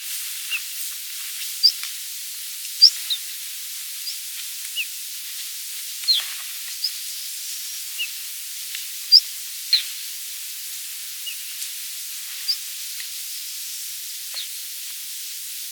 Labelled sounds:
Ortolan Bunting (Emberiza hortulana)
- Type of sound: call
- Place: Aumelas, Hérault, Occitanie, France
- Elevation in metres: 200
- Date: 2017-04-22 15:00